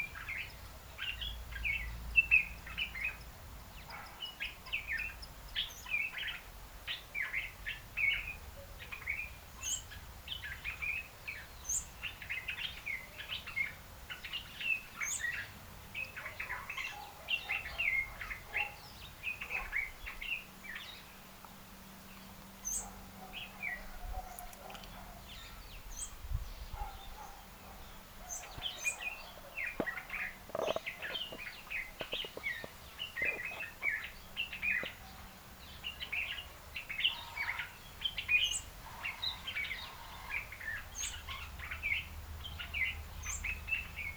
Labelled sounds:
African Red-eyed Bulbul (Pycnonotus nigricans)
- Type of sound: call